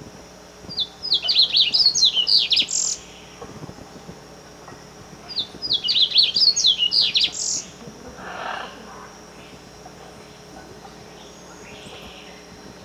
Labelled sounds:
Yellow-bellied Seedeater (Sporophila nigricollis)
- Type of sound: song